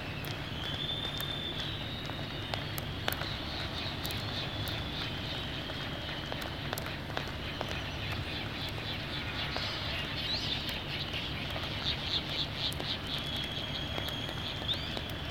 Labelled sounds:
Laysan Albatross (Phoebastria immutabilis)